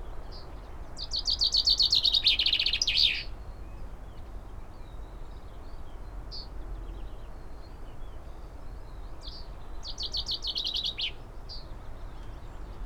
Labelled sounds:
Common Chaffinch (Fringilla coelebs)